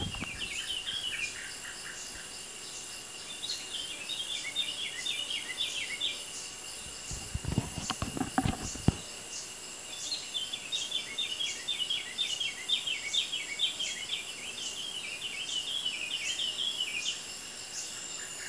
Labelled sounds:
Grey Longbill (Macrosphenus concolor)
- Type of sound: song
- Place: Nsuta Forest, Ghana
- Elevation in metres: 60
- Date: 2021-11-06 09:30